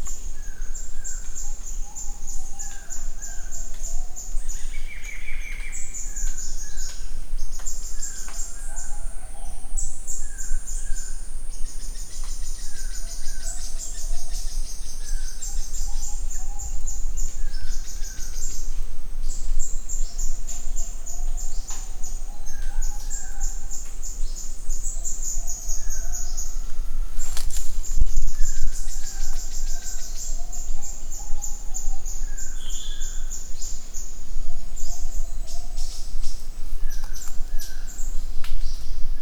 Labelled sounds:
Checker-throated Stipplethroat (Epinecrophylla fulviventris)
- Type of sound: song